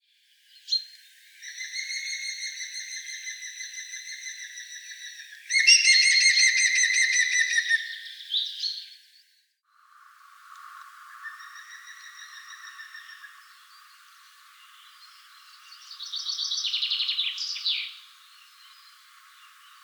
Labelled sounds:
European Green Woodpecker (Picus viridis)
- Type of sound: song
- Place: Riesewohld 2, Dithmarschen, Schleswig-Holstein, Germany
- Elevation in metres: 70
- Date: 2013-04-11 06:35
- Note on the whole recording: Sound was trapped in a dedicuous forest with beeches. Two specimens answering each other. Long pauses omitted